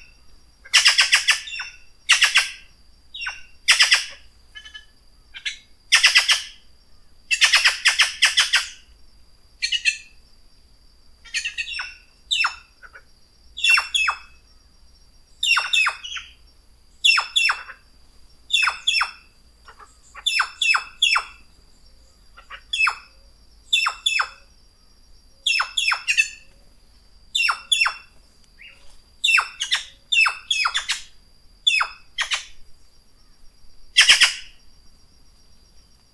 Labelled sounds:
Plush-crested Jay (Cyanocorax chrysops)
- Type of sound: song